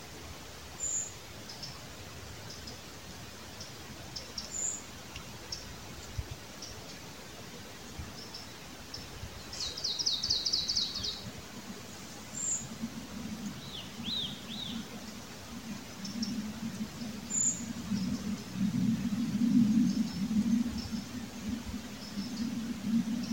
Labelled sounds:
Eurasian Treecreeper (Certhia familiaris)
- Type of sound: call
- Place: Hrkanovci Đakovački, Općina Trnava, Osijek-Baranja County, Croatia
- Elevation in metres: 190
- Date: 2022-03-13 11:00